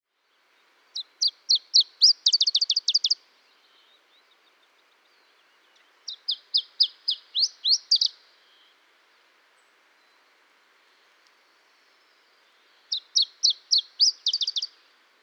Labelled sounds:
Iberian Chiffchaff (Phylloscopus ibericus)
- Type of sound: song
- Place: Fulufjällsgården (near Mörkret), Älvdalen Municipality, Dalarnas län, Sweden
- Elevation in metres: 550
- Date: 2019-06-21 05:24